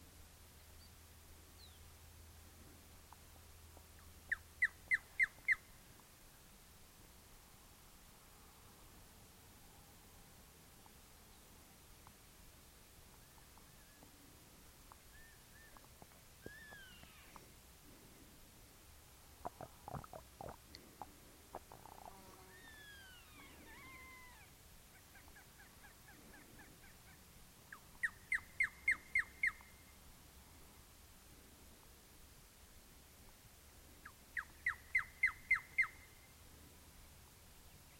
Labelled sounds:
Sandy Gallito (Teledromas fuscus)
- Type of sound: song
- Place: track to Ruinas de Quilmes, Catamarca, Argentina
- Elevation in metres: 1825
- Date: 2011-10-26 7:53
- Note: Natural song. Distance to mic. 15m, watched singing from ground